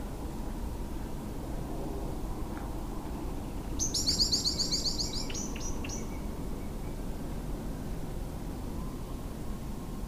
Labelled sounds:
Common Blackbird (Turdus merula)
- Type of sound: alarm call
- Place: Hoog Soeren, Apeldoorn, Gelderland, Netherlands
- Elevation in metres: 60
- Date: 2021-04-27 21:28